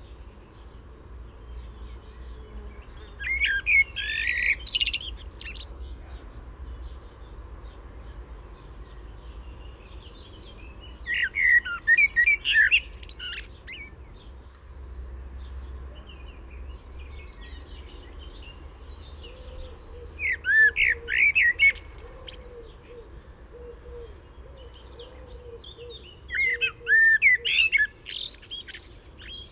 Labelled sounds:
Common Blackbird (Turdus merula)
- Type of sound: song